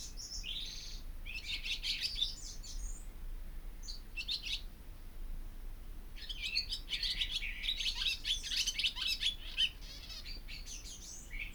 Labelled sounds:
Barn Swallow (Hirundo rustica)
- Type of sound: song
- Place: Ryedale District (near Helperthorpe), North Yorkshire, England, United Kingdom
- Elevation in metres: 80
- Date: 2017-07-08 03:40